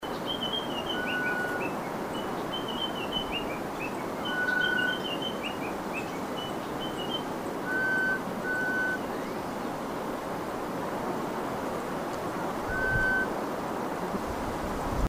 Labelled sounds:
Mangrove Robin (Peneothello pulverulenta)
- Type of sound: song/calls?
- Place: Brown River area, near Port Moresby, Papua New Guinea
- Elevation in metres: 5
- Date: 2009-07-02 07:00
- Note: The single note whistles